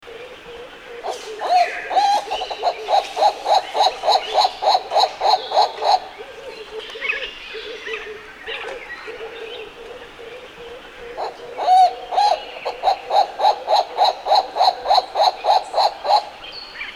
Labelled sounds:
White-cheeked Turaco (Menelikornis leucotis)
- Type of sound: song
- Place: Wondo Genet, Ethiopia
- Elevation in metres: 1900
- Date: 2014-12-30 07:50
- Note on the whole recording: natural vocalization; song from a bird perched high in a tall tree in dense, tall humid forest